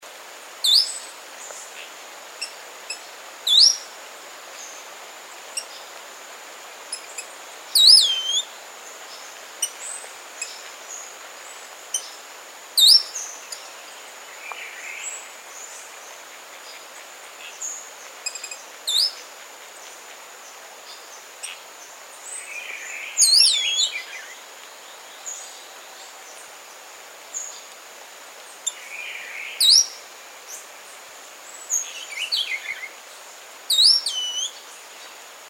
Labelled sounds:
Pink-throated Becard (Pachyramphus minor)
- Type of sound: call
- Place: Rio Grande, Sierra de Imataca, Bolívar, Venezuela
- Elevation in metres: 250
- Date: 2002-05-09 10:00
- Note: Calls from a male